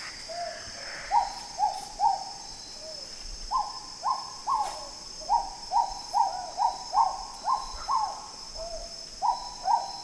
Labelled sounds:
Luzon Hawk-Owl (Ninox philippensis)
- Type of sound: call
- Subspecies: centralis
- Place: Rajah Sikatuna NP, Bohol, Philippines
- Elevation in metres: 380
- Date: 2014-03-18 05:15
- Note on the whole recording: Two birds seen and heard after responding to playback. Along road outside park entrance, at 05:15 am